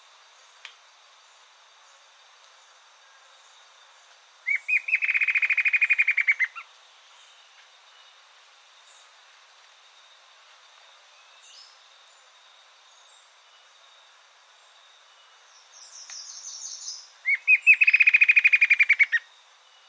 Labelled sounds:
Ash-throated Antwren (Herpsilochmus parkeri)
- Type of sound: song